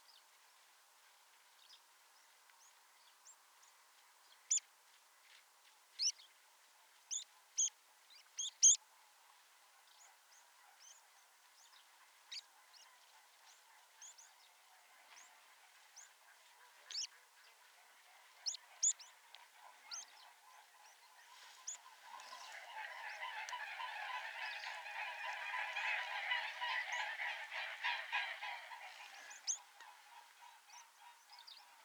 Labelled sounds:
European Rock Pipit (Anthus petrosus)
- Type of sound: flight call